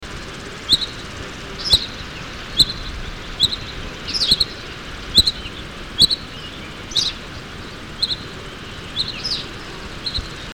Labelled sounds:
Common Chaffinch (Fringilla coelebs)
- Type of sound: Call
- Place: Takenetorp, Högboda, Värmland, Sweden
- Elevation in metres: 20
- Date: 1990-06-24 8:45